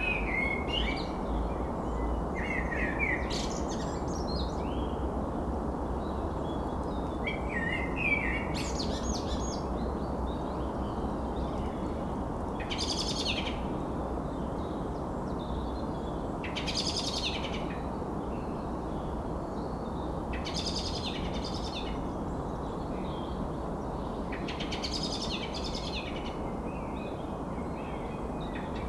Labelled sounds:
Common Blackbird (Turdus merula)
- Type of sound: song